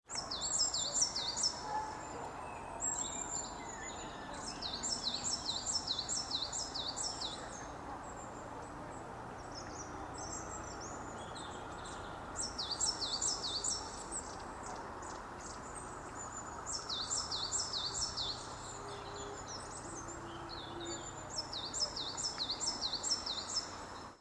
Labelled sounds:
Coal Tit (Periparus ater)
- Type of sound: song
- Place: Sítio de Cabanas, São Vicente, Braga, Braga, Portugal
- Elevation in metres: 150
- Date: 2019-05-17 09:29